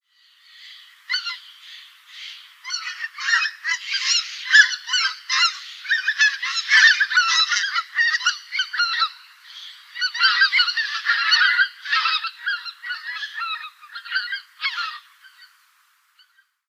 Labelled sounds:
Greater White-fronted Goose (Anser albifrons)
- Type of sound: flight call
- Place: Riesewohld, Dithmarschen, Schleswig-Holstein, Germany
- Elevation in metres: 30
- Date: 2008-01-20
- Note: a flock flying over the forest. Sound was trapped